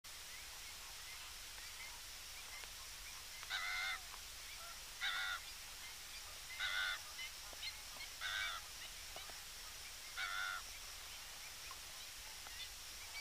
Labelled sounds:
Slender-billed Gull (Chroicocephalus genei)
- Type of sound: call
- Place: salinas de bonanza, sanlúcar de barrameda, cádiz, andalucía, Spain
- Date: 2016-08-07